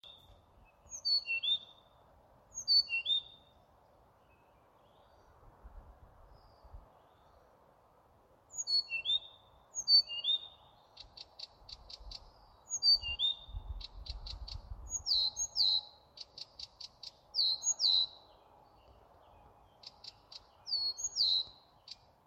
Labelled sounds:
Blyth's Reed Warbler (Acrocephalus dumetorum)
- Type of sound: song
- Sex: male
- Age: adult
- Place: Uppsala Librobäck Fyrisån, Sweden
- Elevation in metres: 5
- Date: 2023-06-30 00:00
- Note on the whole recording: Individual number 1